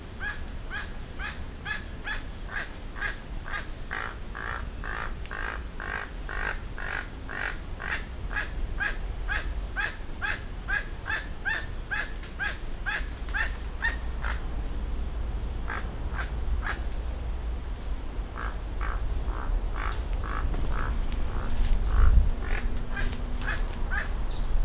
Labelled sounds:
Blue-throated Toucanet (Aulacorhynchus caeruleogularis)
- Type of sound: song